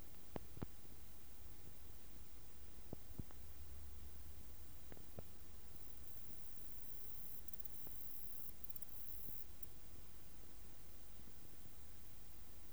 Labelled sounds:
Blackish Meadow Katydid (Conocephalus semivittatus)
- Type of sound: calling song
- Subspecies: semivittatus
- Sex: male
- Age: adult
- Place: New South Wales, Sydney, Australia
- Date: 1983-02-05 19:00
- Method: studio recording
- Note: Filename: cose8227_125.wav; light: position-detection lamp?; tape no.: R83-1; freisitzend, Mikroentfernung 8 cm; im Hintergrund CH4169 (Conocephalus albescens) singend (alternierend)